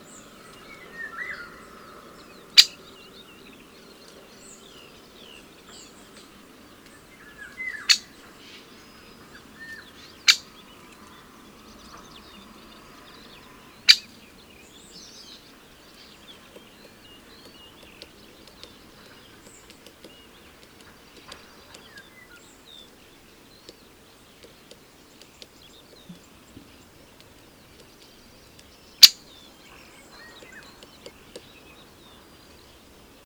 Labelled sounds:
Great Spotted Woodpecker (Dendrocopos major)
- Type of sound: call